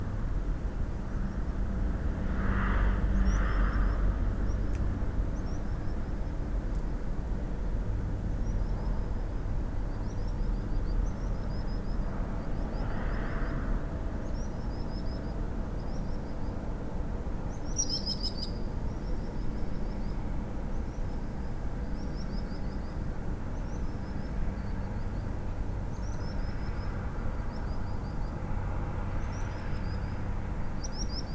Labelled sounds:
Common Sandpiper (Actitis hypoleucos)
- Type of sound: nocturnal flight call
- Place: Moeskroen, Henegouwen, Waals Gewest, Belgium
- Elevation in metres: 40
- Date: 2022-08-18 04:00